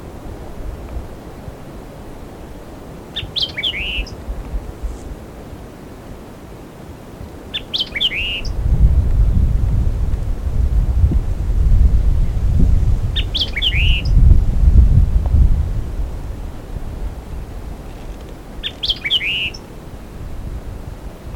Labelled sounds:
White-eyed Vireo (Vireo griseus)
- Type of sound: song